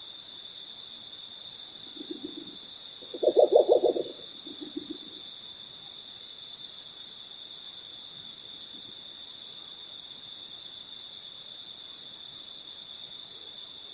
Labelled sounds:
Tawny-browed Owl (Pulsatrix koeniswaldiana)
- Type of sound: song